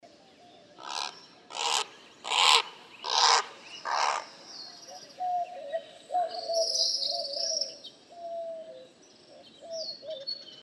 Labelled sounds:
Great Blue Heron (Ardea herodias)
- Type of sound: flight call
- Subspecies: wardi
- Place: Presa Chiculi, Rio Yaqui, Sonora, Mexico
- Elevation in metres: 40
- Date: 2018-05-09 07:29
- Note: calls from a single bird in flight